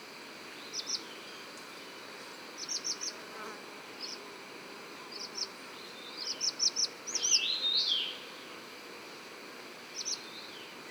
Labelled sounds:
Grey-chinned Minivet (Pericrocotus solaris)
- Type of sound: call
- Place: Nanheng, Taiwan
- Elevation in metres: 2000
- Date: 2020-06-16 09:00